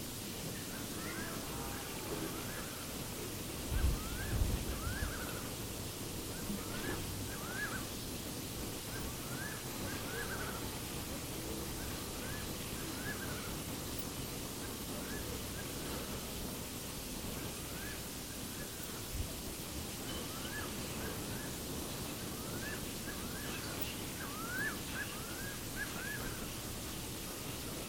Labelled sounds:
Fiery-necked Nightjar (Caprimulgus pectoralis)
- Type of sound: call